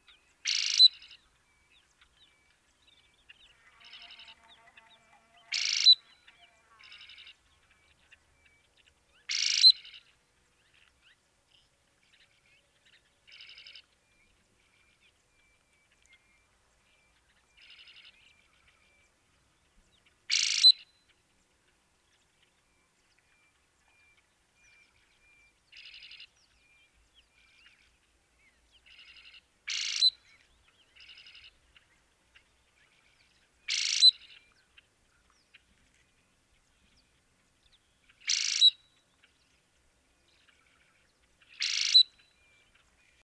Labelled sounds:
Somali Fiscal (Lanius somalicus)
- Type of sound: song